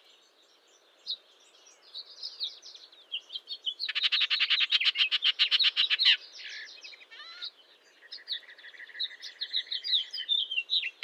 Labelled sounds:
Bullock's Oriole (Icterus bullockii)